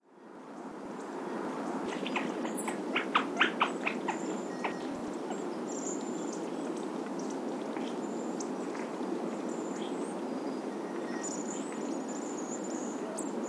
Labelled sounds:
Northern Flicker (Colaptes auratus)
- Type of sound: call, wik-a series
- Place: Los Osos, Montana de Oro Campground, San Luis Obispo County, California, United States
- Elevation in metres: 20
- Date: 2020-11-21 11:30